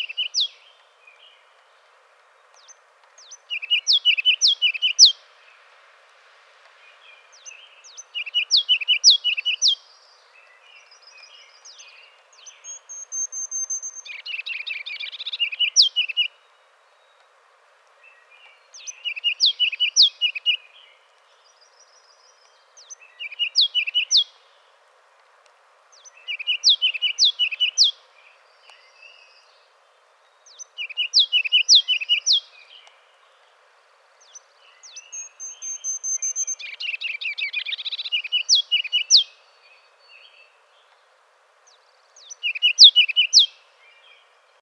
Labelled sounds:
Ruby-crowned Kinglet (Corthylio calendula)
- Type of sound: song